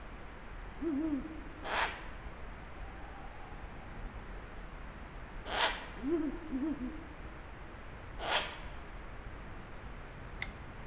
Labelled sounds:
Ural Owl (Strix uralensis)